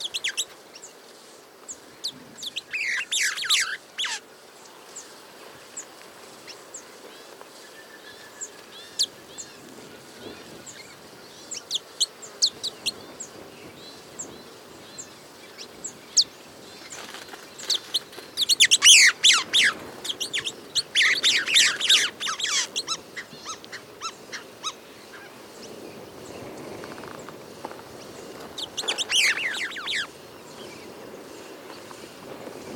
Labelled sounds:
Yellow Cardinal (Gubernatrix cristata)